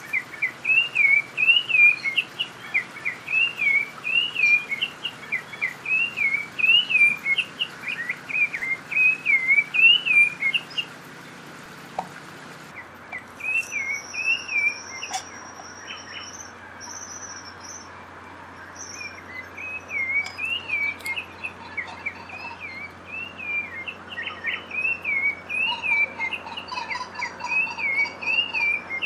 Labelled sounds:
Rufous-bellied Thrush (Turdus rufiventris)
- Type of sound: song
- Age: adult
- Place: Setor Samambaia, mata seca, perto da UFG-Agronomia, Goiânia-Goiás, Brazil
- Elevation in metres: 750
- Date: 2021-08-24 6:20